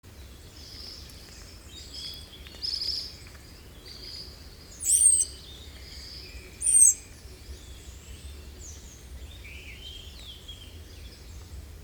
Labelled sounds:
Tristram's Bunting (Emberiza tristrami)
- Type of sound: alarm call
- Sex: male
- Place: Gornyy Khutor, Chernigovskiy rayon, Primorskiy kray, Russian Federation
- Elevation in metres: 180
- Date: 2015-05-20 08:30